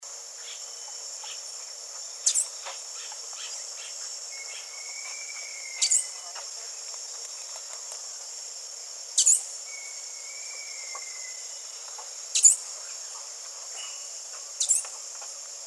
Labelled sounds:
Swallow Tanager (Tersina viridis)
- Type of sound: call, song
- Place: La Selva Lodge, Sucumbios, Ecuador
- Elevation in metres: 250
- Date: 2004-01-16 07:45